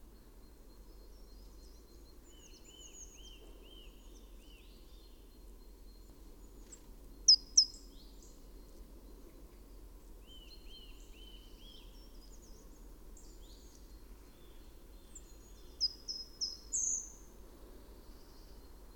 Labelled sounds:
Short-toed Treecreeper (Certhia brachydactyla)
- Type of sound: call